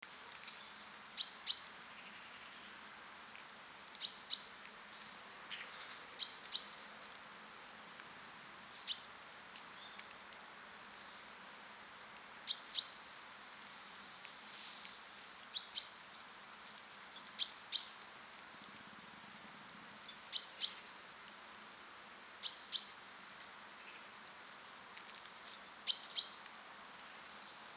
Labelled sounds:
Great Tit (Parus major)
- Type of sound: song
- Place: Szczecin, Western Pomerania, Poland
- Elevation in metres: 60
- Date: 2018-02-09 09:30